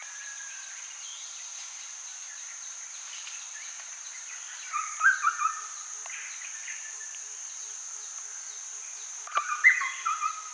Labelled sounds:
Yellow-throated Nicator (Nicator vireo)
- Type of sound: call
- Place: Semuliki Forest NP, Uganda
- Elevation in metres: 700
- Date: 2018-08-04 10:00
- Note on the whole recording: Natural recording of single individual calling about 15 meters high in dead tree covered with vines. Difficult to see the individual but apparently alone. It may be the same individual recorded in XC432579, but it is 20 minutes later in a tree closer to swamp edge